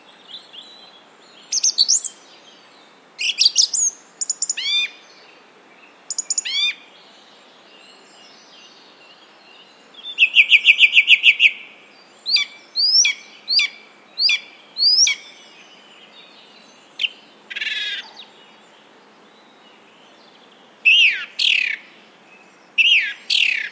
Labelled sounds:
Song Thrush (Turdus philomelos)
- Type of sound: song